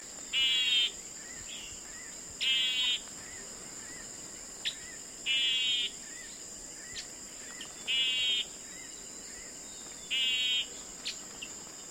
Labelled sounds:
Yellow-browed Camaroptera (Camaroptera superciliaris)
- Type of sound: song
- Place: Parc National du Banco, Ivory Coast
- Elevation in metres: 30
- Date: 2015-12-13 09:00
- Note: Another bird calling in the background, with the other typical sound of this species